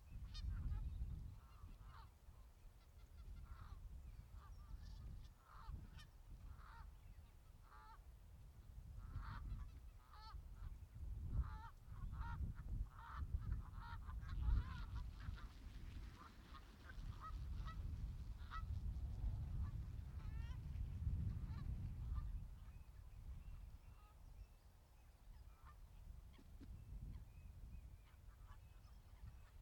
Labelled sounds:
Canada Goose (Branta canadensis)
- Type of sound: call